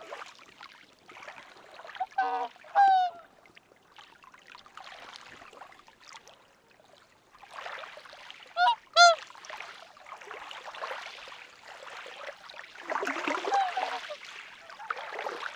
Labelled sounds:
Whooper Swan (Cygnus cygnus)
- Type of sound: call